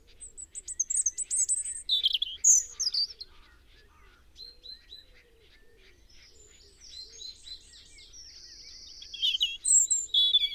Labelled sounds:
European Robin (Erithacus rubecula)
- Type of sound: song